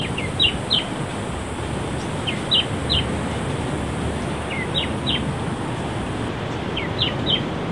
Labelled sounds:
Grey Sunbird (Cyanomitra veroxii)
- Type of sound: call, song
- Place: Lazy Lagoon, Ras Kutani, Tanzania
- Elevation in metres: 5
- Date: 2011-12-10 09:00